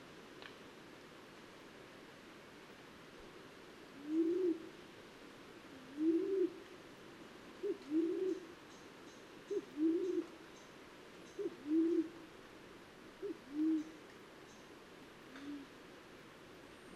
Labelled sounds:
Band-tailed Pigeon (Patagioenas fasciata)
- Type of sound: song